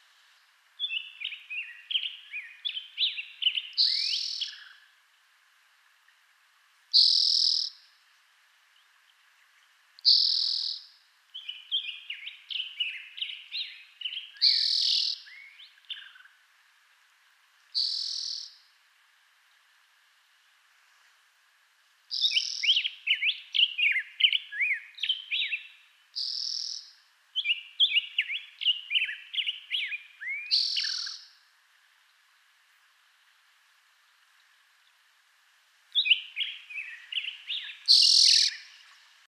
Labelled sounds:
Black-headed Grosbeak (Pheucticus melanocephalus)
- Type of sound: song